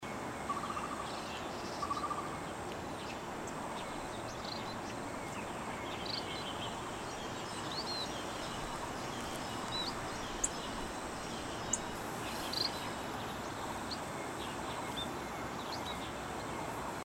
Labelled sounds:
White-rumped Munia (Lonchura striata)
- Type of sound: call, flight call
- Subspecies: swinhoei
- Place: National Taiwan University (near Daan District), Taipei City, Taiwan
- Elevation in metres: 10
- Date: 2014-04-27 07:12
- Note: Trilling notes heard at 0:01, 0:04, 0:06, and 0:12. Careful with the notes of Scaly-breasted Munia heard between 0:08 - 0:10